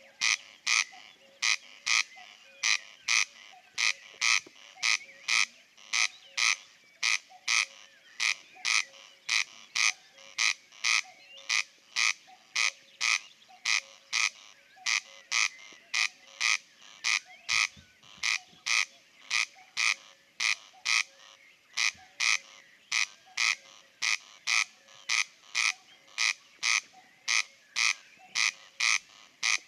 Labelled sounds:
Corn Crake (Crex crex)
- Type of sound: song